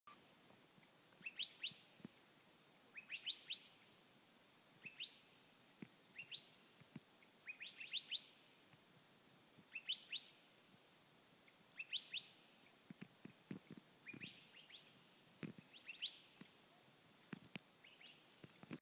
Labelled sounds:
Curve-billed Thrasher (Toxostoma curvirostre)
- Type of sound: call
- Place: Ventana Canyon, Pima County, Arizona, United States
- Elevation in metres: 1100
- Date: 2015-12-13 10:00